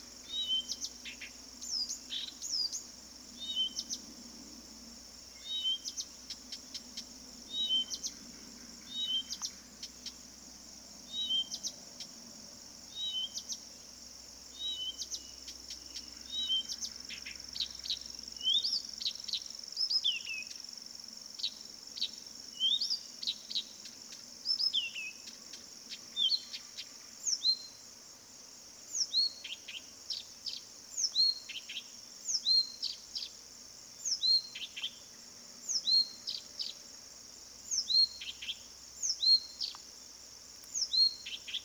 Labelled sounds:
Blyth's Reed Warbler (Acrocephalus dumetorum)
- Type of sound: song